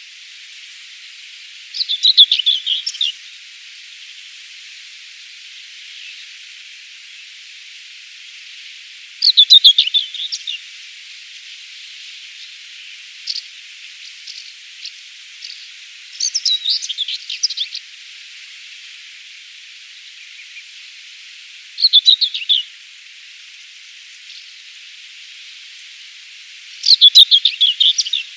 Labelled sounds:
Common Whitethroat (Curruca communis)
- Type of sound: song